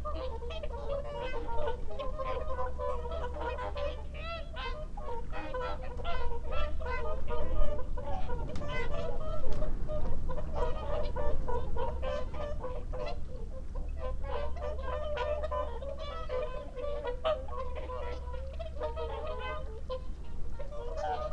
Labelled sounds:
Whooper Swan (Cygnus cygnus)